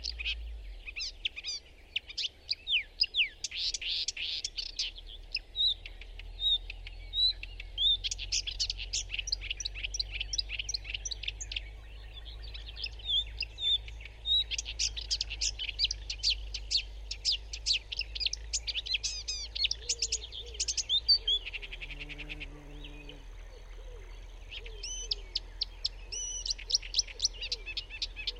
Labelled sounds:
Marsh Warbler (Acrocephalus palustris)
- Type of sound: song